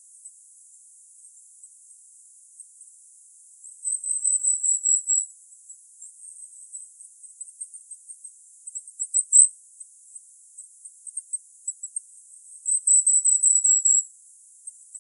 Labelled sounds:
Goldcrest (Regulus regulus)
- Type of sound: call